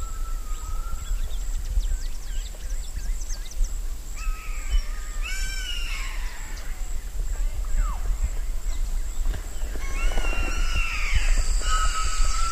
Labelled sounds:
Black Caracara (Daptrius ater)
- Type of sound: call